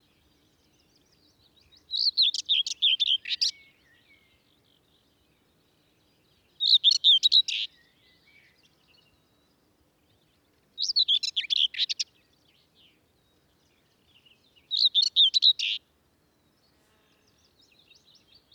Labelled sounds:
Common Whitethroat (Curruca communis)
- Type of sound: song
- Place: near Middleton, Northumberland, England, United Kingdom
- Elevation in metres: 130
- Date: 1996-05-26 10:00
- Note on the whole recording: song perched; unprocessed